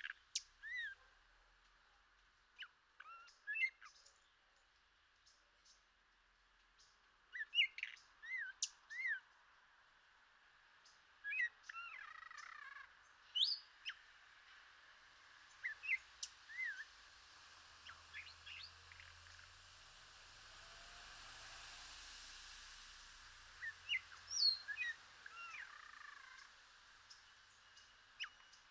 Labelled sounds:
Blue Mockingbird (Melanotis caerulescens)
- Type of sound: song